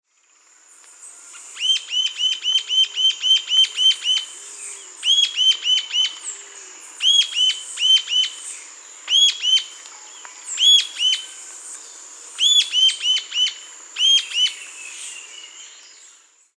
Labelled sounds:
Rufous-tailed Jacamar (Galbula ruficauda)
- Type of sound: song
- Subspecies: melanogenia
- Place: Esmeraldas: Playa de Oro, village and vicinity, Río Santiago, Ecuador
- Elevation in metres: 60